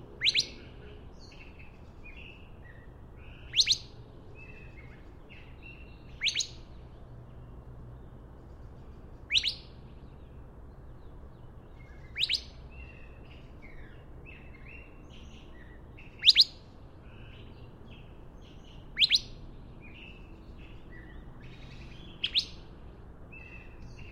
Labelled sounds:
Curve-billed Thrasher (Toxostoma curvirostre)
- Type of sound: call